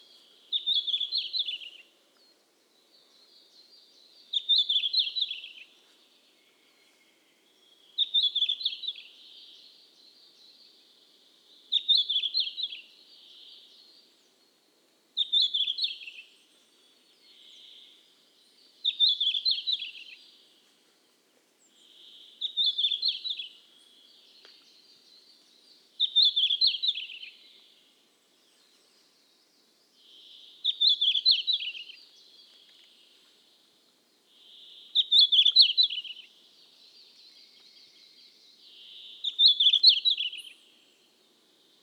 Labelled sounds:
Red-flanked Bluetail (Tarsiger cyanurus)
- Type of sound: song
- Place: Slyudyansky District, Irkutskaya oblast, Russian Federation
- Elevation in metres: 500
- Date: 2019-06-27 05:00